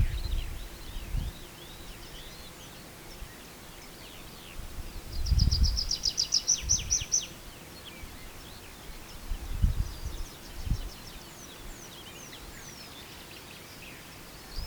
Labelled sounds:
Tree Pipit (Anthus trivialis)
- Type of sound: song